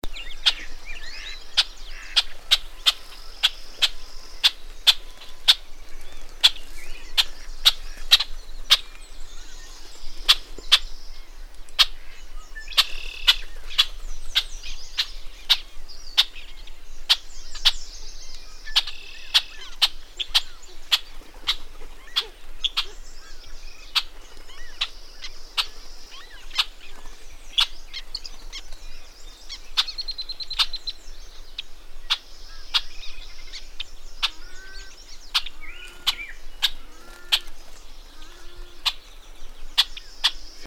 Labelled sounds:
Red-winged Blackbird (Agelaius phoeniceus)
- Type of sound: call
- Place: 3 km south of Fishing Lake, SK, Canada
- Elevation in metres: 3
- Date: 2013-05-28 06:56
- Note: female Recorded on a Marantz PMD661 recorder using a Sennheiser ME66 microphone